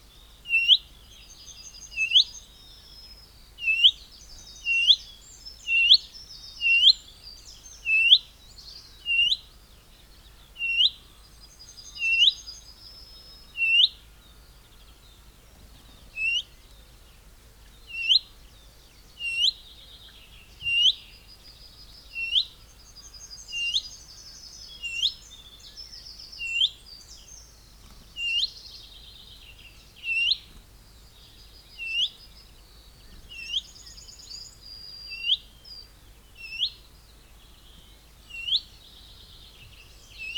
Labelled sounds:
Willow Warbler (Phylloscopus trochilus)
- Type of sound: call